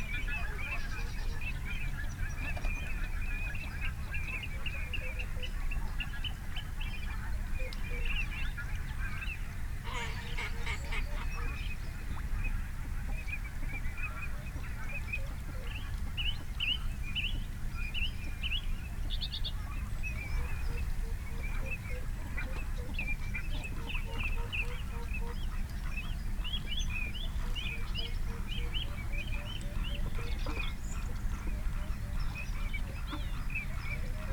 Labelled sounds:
Song Thrush (Turdus philomelos)
- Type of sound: song